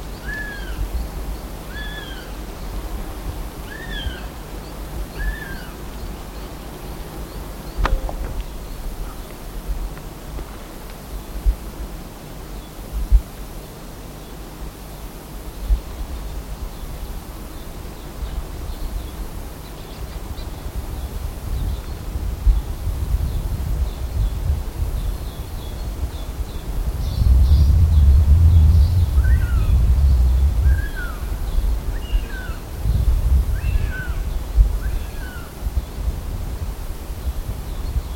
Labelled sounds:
Sichuan Jay (Perisoreus internigrans)
- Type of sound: call